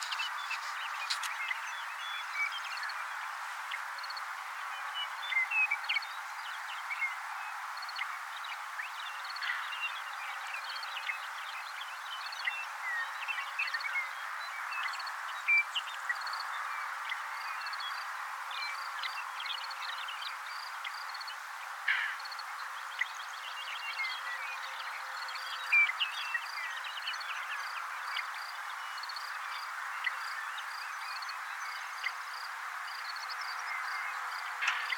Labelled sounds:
Baird's Sparrow (Centronyx bairdii)
- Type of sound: song
- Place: northeast of Norfolk, Larimer County, Colorado, United States
- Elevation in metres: 1800
- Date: 2016-06-15 06:30
- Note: Shortgrass prairie. Recording edited for clarity. The Baird's Sparrow sings twice, at 0:01 and 0:30. This bird is rare at this location, but a small population has summered in this region since 2015